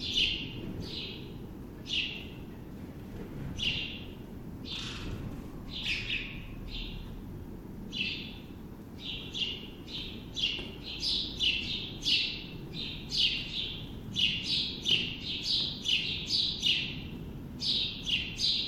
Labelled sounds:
House Sparrow (Passer domesticus)